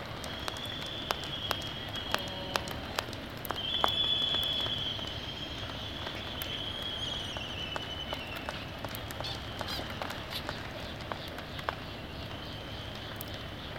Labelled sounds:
Laysan Albatross (Phoebastria immutabilis)